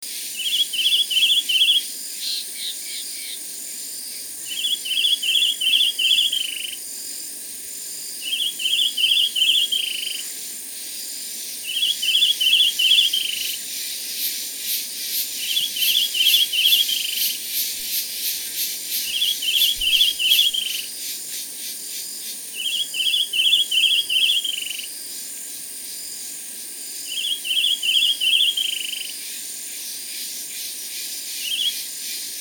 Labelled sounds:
Ashy-headed Greenlet (Hylophilus pectoralis)
- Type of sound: song
- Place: Três Lagoas, Mato Grosso do Sul, Brazil
- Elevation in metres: 320
- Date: 2016-10-20 07:00
- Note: FCF1942 - Fonoteca Casa da Floresta